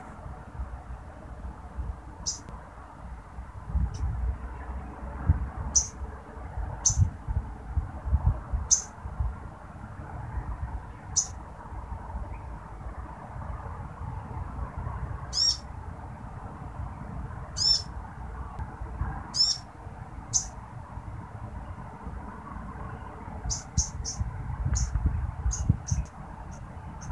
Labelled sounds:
Olive-backed Sunbird (Cinnyris jugularis)
- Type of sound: call
- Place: Punggol Waterway Park (near Singapore), Singapore
- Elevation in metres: 30
- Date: 2018-08-21 12:00
- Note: male calling